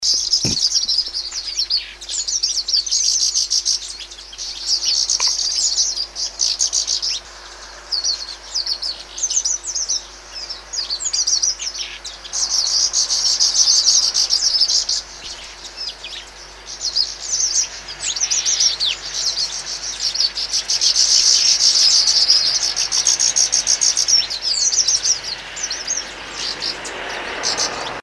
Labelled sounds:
Rufous-vented Yuhina (Yuhina occipitalis)
- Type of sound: call
- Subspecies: occipitalis
- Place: Kori La, Mongar, Bhutan
- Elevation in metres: 2000
- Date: 2012-11-19 10:00
- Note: Contact calls from a large group moving through roadside brush. Loaded as Whiskered but once I found the photos from this site I noticed they were Rufous-vented hence the wrong MP3 tag